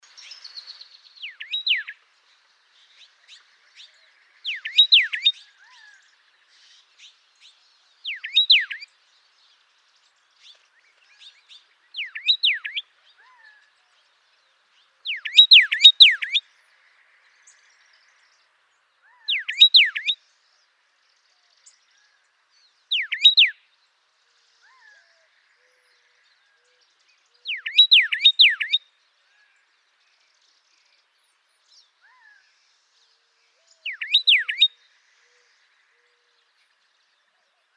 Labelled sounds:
Pyrrhuloxia (Cardinalis sinuatus)
- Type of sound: song
- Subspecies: sinuatus
- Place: Portal, Arizona, United States
- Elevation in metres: 1400
- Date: 2015-04-23 07:40